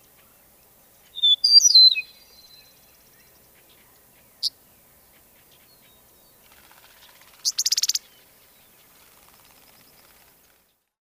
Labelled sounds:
Eastern Meadowlark (Sturnella magna)